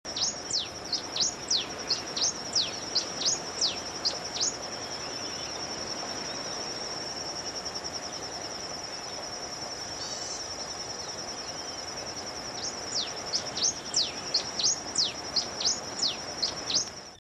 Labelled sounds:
Black-and-rufous Warbling Finch (Poospiza nigrorufa)
- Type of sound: song
- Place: Estância Santa Maria - Jaguarão, Rio Grande do Sul, Brazil
- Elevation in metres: 25
- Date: 2003-12-26 13:26